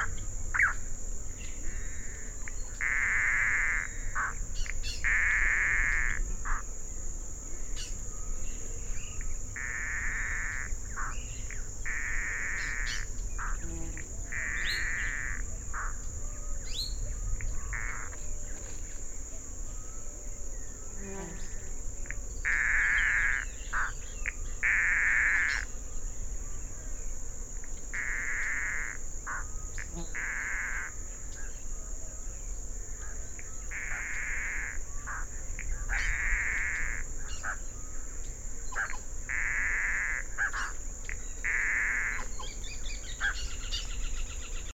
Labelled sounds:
Mato Grosso Antbird (Cercomacra melanaria)
- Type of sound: song